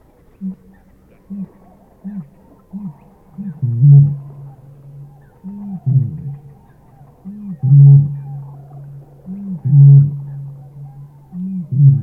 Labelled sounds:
Eurasian Bittern (Botaurus stellaris)
- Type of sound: song